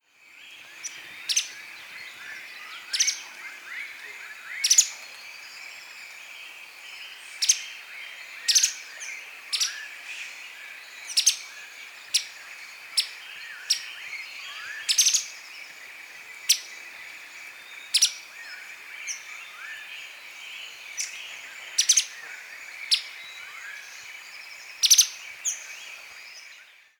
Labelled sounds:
Streaked Spiderhunter (Arachnothera magna)
- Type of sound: call
- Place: Bukit Fraser, border of Pahang and Selangor, Malaysia
- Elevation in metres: 1200
- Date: 2019-05-04 06:30
- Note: HPF = -6dB Normalize = -3dB